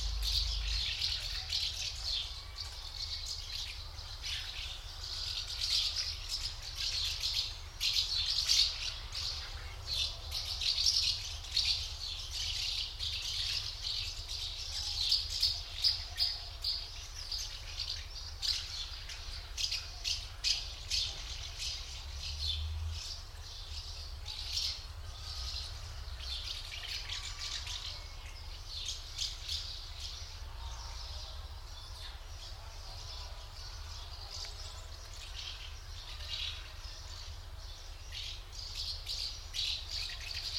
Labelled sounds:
Common House Martin (Delichon urbicum)